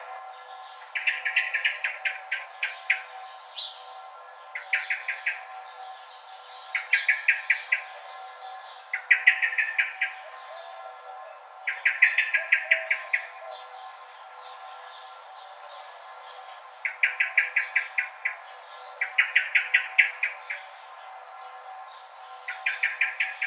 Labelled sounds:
Common Blackbird (Turdus merula)
- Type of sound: alarm call
- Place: Augsburg, Vogelmauer 13, Germany
- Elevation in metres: 480
- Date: 2016-02-07 07:30
- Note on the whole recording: -in neighbours-gardens